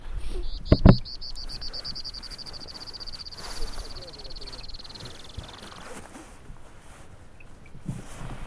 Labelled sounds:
Many-striped Canastero (Asthenes flammulata)
- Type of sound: song
- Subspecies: flammulata
- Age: adult
- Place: Cerro de Arcos (Hillstar site), Manu, Saraguro, Loja, Ecuador
- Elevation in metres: 3600
- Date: 2020-01-26 08:19